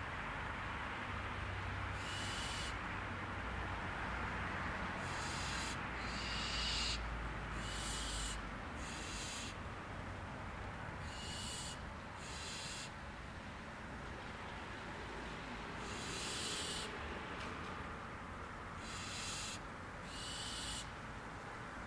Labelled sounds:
Western Barn Owl (Tyto alba)